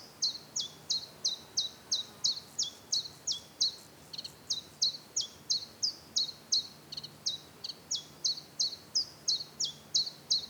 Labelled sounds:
Common Chiffchaff (Phylloscopus collybita)